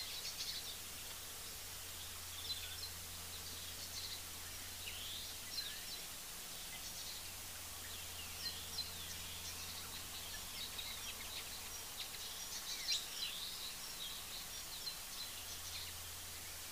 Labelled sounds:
Common Linnet (Linaria cannabina)